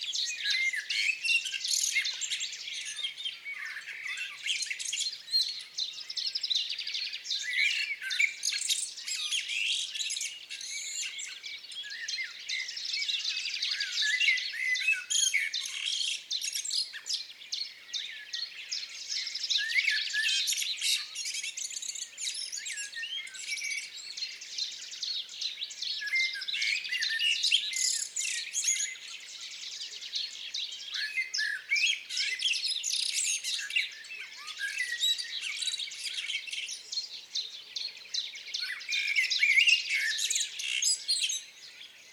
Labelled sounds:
Common Blackbird (Turdus merula)
- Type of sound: song